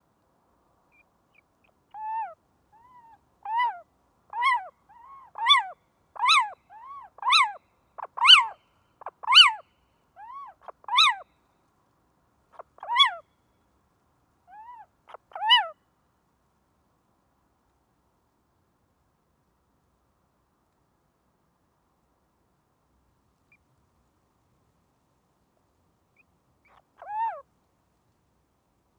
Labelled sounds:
Little Owl (Athene noctua)
- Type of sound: call
- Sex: female, male
- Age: adult
- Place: near Hessay, York, England, United Kingdom
- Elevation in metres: 20
- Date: 2023-03-24 23:00
- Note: calls of pair at nest site; unmodified recording